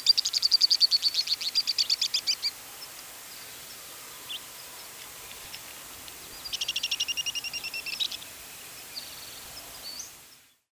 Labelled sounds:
White-throated Swift (Aeronautes saxatalis)
- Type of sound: flight call